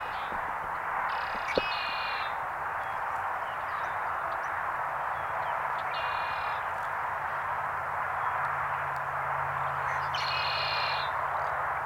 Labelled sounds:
Red-winged Blackbird (Agelaius phoeniceus)
- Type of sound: song
- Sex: male
- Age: adult
- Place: Boulder Creek--109th St, Colorado, United States
- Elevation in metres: 1500
- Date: 2023-04-10 09:00
- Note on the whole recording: Recorded with my ZOOM H5 Handy Recorder and High Pass Filter applied with Audacity Many of them sitting in the reeds singing showing the red shoulders